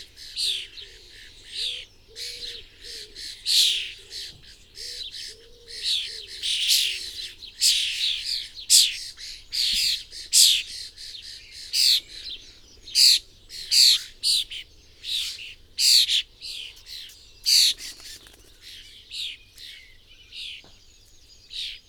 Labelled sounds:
Common Starling (Sturnus vulgaris)
- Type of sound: call